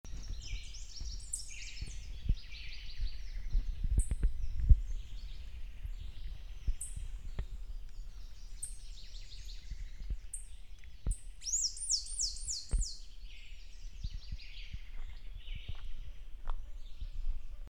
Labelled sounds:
White-eared Ground Sparrow (Melozone leucotis)
- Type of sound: song
- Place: Bosque de los Niños, Grecia, Costa Rica
- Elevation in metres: 1700
- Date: 2009-04-14